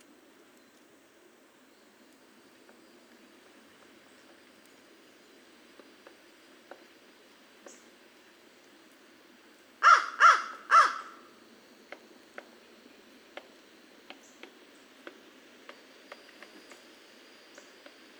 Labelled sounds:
American Crow (Corvus brachyrhynchos)
- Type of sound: call